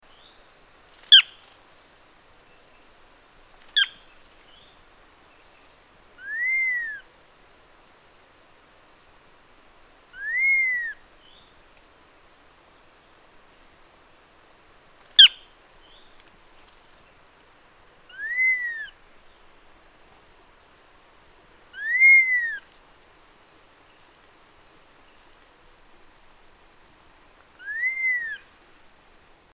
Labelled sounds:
Ochraceous Attila (Attila torridus)
- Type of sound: call
- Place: Buenaventura Reserve, El Oro, Ecuador
- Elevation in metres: 1200
- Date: 2012-01-20 16:00
- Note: natural vocalization; calls from a bird foraging near the top of some short trees in a pasture. The sharp calls were given when the bird changed perches